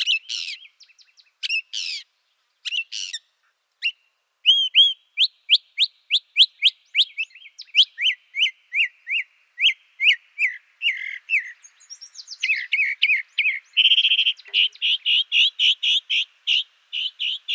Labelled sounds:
Northern Mockingbird (Mimus polyglottos)
- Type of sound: song